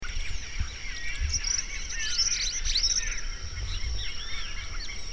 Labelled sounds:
Tropical Kingbird (Tyrannus melancholicus)
- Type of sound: song
- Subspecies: melancholicus
- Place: Forestal Belga (Cruce Caballero), San Pedro, Misiones, Argentina
- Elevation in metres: 420
- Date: 2019-10-21 10:00
- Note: BLL537-11 "AVES ARGENTINAS/AOP Inventario Fauna"